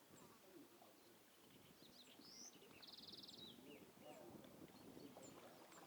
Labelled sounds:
House Wren (Troglodytes aedon)
- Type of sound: call
- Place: Amantani (near Huillanopampa), Puno, Puno, Peru
- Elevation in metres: 4000
- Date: 2017-11-05 10:30
- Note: ID this bird?